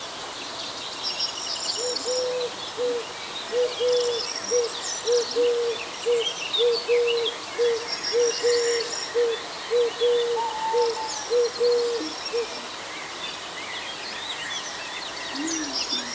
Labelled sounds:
Eurasian Collared Dove (Streptopelia decaocto)
- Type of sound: call, song
- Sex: male
- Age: adult
- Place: Hotel El Horcajo (near Montecorto), Málaga, Andalusia, Spain
- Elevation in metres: 440
- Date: 2023-04-21 06:00
- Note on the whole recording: Overnight recording